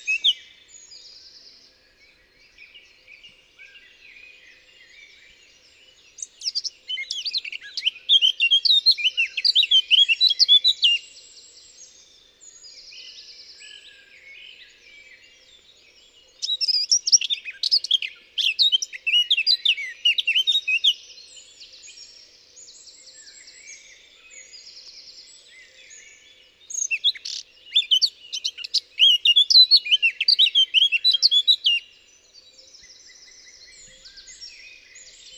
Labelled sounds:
Eurasian Blackcap (Sylvia atricapilla)
- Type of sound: song